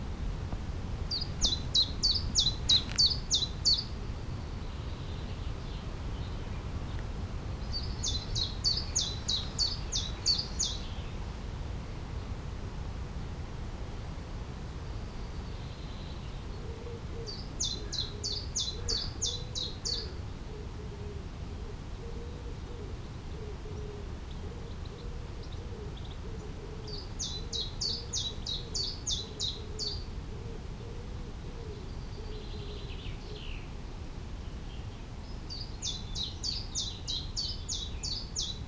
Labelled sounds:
Common Chiffchaff (Phylloscopus collybita)
- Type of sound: song
- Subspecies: collybita
- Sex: male
- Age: adult
- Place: Ryedale District (near West Lutton), North Yorkshire, England, United Kingdom
- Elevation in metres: 100
- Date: 2021-04-28 07:35
- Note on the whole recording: Chiffchaff song ... pre-amped minijack mics in SASS to Olympus LS 12 ... not edited ... background noise ... SASS used as frontline mic